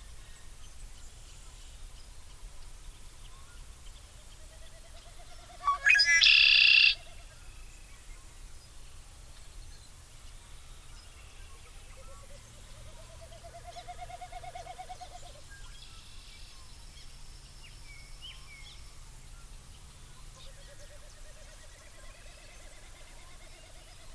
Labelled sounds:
Red-winged Blackbird (Agelaius phoeniceus)